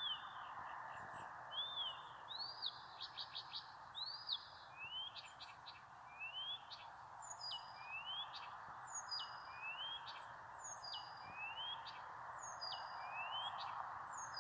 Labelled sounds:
Blyth's Reed Warbler (Acrocephalus dumetorum)
- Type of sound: song